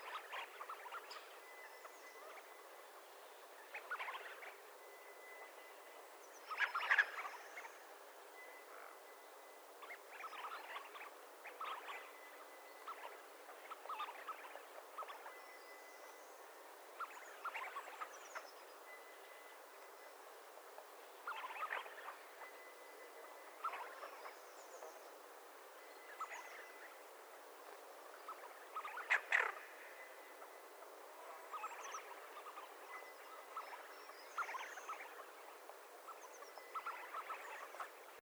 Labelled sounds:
Tufted Duck (Aythya fuligula)
- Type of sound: call